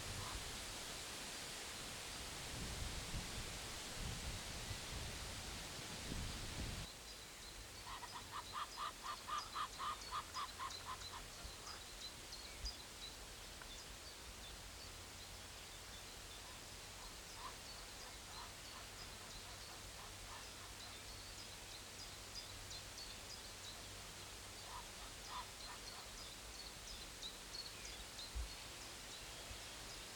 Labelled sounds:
Egyptian Goose (Alopochen aegyptiaca)
- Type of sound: call